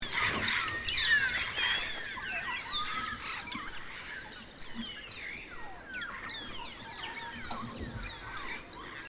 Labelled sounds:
Grey Parrot (Psittacus erithacus)
- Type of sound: song
- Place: Lobeke National Park, Gran Savanna, platform, Cameroon
- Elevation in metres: 400
- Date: 2019-03-14 17:00
- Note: Probably? same group as XC492336